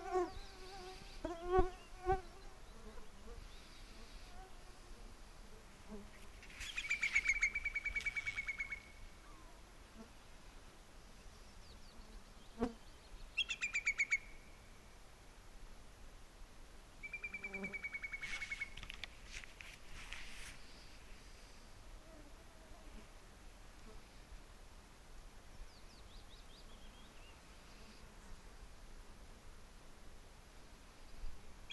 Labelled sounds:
Eurasian Whimbrel (Numenius phaeopus)